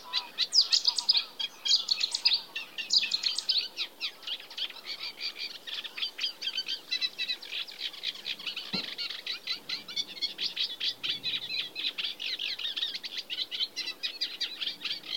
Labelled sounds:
Eurasian Reed Warbler (Acrocephalus scirpaceus)
- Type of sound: song